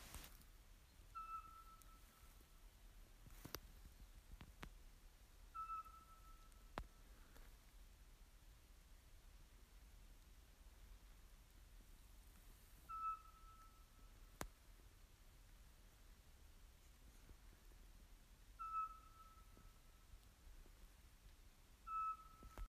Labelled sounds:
Eurasian Pygmy Owl (Glaucidium passerinum)
- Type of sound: song
- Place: Morávka, Frýdek-Místek, Moravskoslezský kraj, Czech Republic
- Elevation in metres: 800
- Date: 2018-03-24 18:00